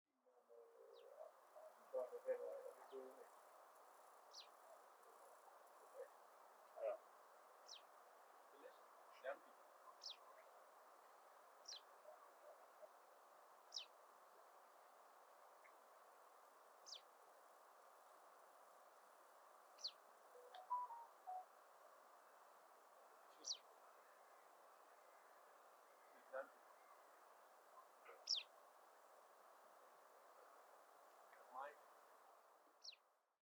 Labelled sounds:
Tawny Pipit (Anthus campestris)
- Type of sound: flight call
- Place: Telpost Vogelwacht Uden (near Schaijk), Landerd, Noord-Brabant, Netherlands
- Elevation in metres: 20
- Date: 2021-09-06 08:52